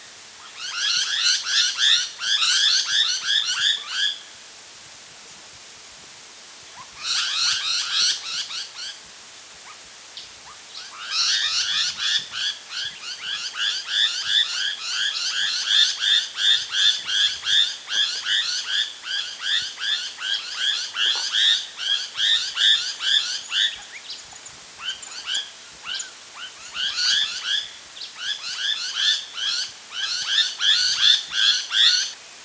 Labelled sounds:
Striated Laughingthrush (Grammatoptila striata)
- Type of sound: call
- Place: Godawari, Lalitpur, Bagmati Province, Nepal
- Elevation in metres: 1800
- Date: 1986-12-26 16:00
- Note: A few birds in dense undergrowth, on evergreen slope above road